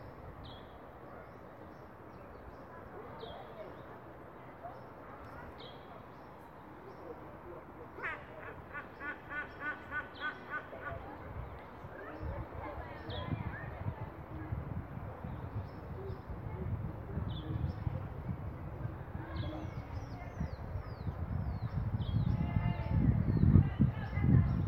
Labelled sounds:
Silvery-cheeked Hornbill (Bycanistes brevis)